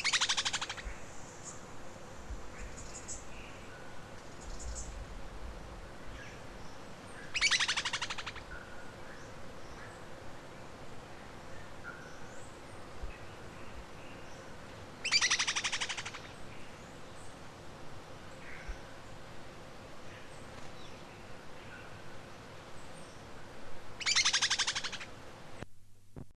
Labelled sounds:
White-shouldered Fire-eye (Pyriglena leucoptera)
- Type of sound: call